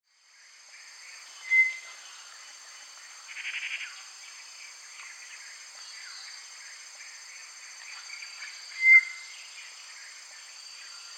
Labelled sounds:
Rwenzori Batis (Batis diops)
- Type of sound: call, duet, song
- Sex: male
- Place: Mubwindi trail, Ruhija, Bwindi Impenetrable Forest, Uganda
- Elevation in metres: 2200
- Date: 2015-02-27 13:33